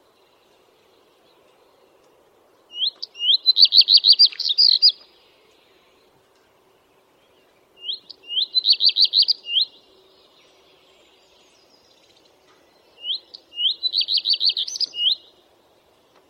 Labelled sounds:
Black Redstart (Phoenicurus ochruros)
- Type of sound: song